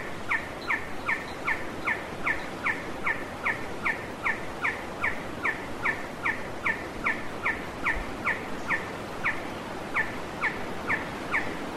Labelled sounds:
Rufous-vented Tapaculo (Scytalopus femoralis)
- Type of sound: song